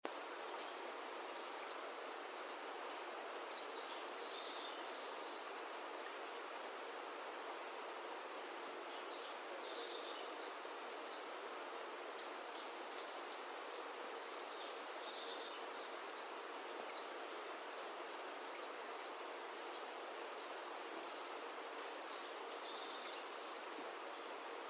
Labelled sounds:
Green-and-white Hummingbird (Elliotomyia viridicauda)
- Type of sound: song
- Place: Aguas Calientes, Cusco dept., Peru
- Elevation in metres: 2000
- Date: 2005-08-10 08:25
- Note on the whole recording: Natural song from an unseen bird sitting 2-4m up in courtyard of Machu Picchu Pueblo Hotel